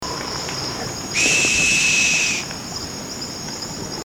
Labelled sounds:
White-throated Woodpecker (Piculus leucolaemus)
- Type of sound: call
- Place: Parauapebas, Pará, Brazil
- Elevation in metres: 700
- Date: 2019-04-25 07:00